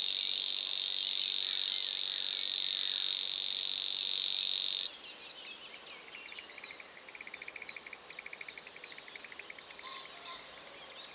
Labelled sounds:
Savi's Warbler (Locustella luscinioides)